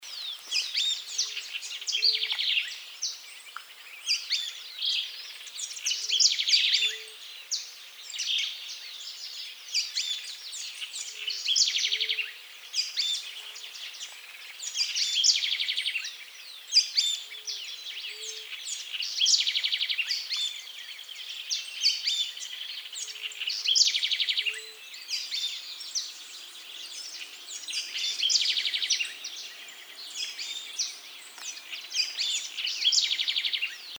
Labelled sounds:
Sooty-fronted Spinetail (Synallaxis frontalis)
- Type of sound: song
- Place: Presa near Comarapa, Santa Cruz, Bolivia
- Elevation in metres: 1700
- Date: 2012-12-31 07:30